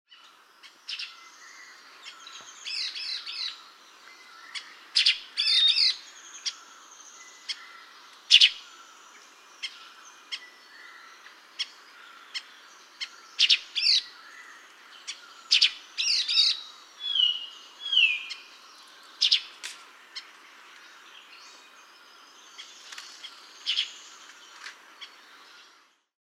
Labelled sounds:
Sultan Tit (Melanochlora sultanea)
- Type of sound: call
- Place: Eagle Nest, Bompu camp area, Arrunachal Pradesh, India
- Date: 2018-04-03 08:00